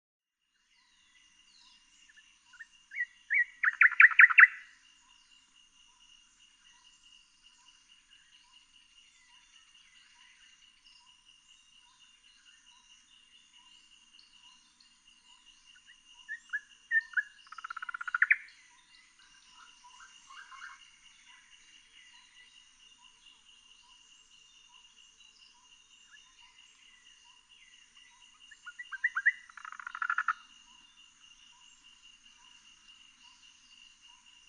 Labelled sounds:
Western Nicator (Nicator chloris)
- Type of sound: song
- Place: Atewa Range, Sagyimase, Ghana
- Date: 2022-03-11 07:30